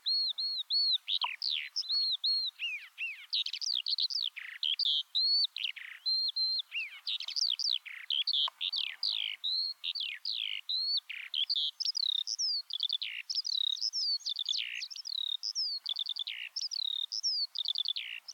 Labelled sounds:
Eurasian Skylark (Alauda arvensis)
- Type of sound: song
- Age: adult
- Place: Śnieżnik (mountain peak), Kłodzko County, Lower Silesian Voivodeship, Poland
- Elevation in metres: 1400
- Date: 2023-06-05 06:00
- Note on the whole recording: alpine zone